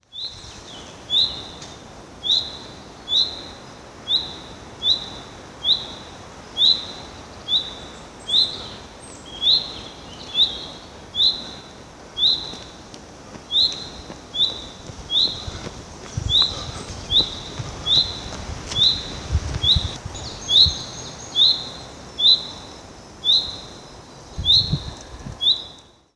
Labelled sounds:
Common Chaffinch (Fringilla coelebs)
- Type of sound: call
- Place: Watermael-Boitsfort, Brussels, Belgium
- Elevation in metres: 100
- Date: 2014-03-16 15:00